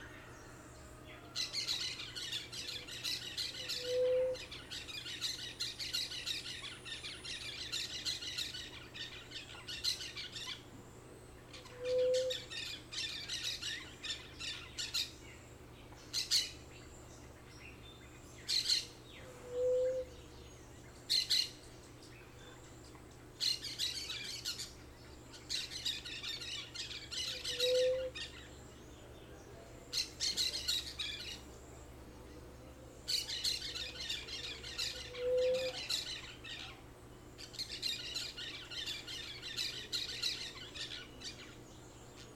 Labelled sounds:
Orange-chinned Parakeet (Brotogeris jugularis)
- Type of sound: duet, song
- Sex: female, male
- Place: Cereté, Córdoba, Colombia
- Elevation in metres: 10
- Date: 2016-05-09 07:15
- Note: Managed landscape in a low density residential neighborhood adjacent to cattle pastures with some hedges and large trees. Vocalizations given by a perched pair